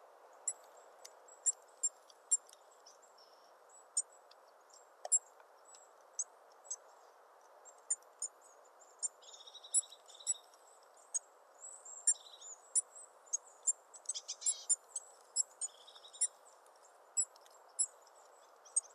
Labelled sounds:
Willow Tit (Poecile montanus)
- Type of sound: call